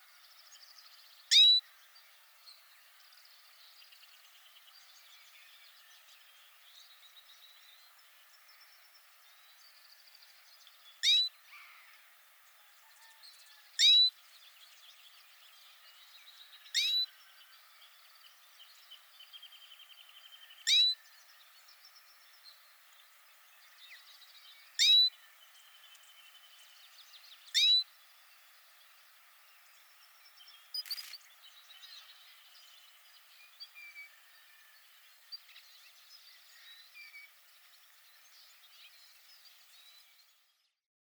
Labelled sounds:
Lawrence's Goldfinch (Spinus lawrencei)